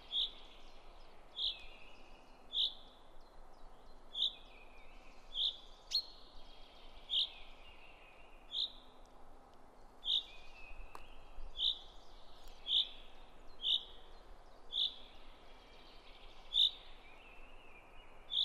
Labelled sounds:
Common Chaffinch (Fringilla coelebs)